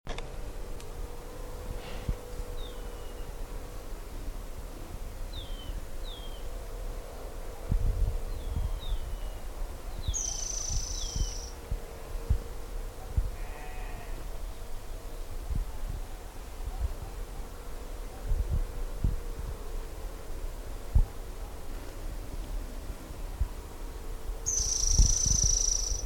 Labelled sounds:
Cinnamon Flycatcher (Pyrrhomyias cinnamomeus)
- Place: SFF Iguaque, Colombia
- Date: 2001-06-09